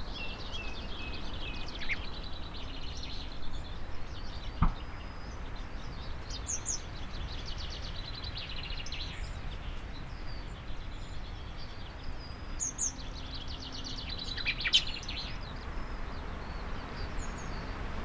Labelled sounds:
Common Blackbird (Turdus merula)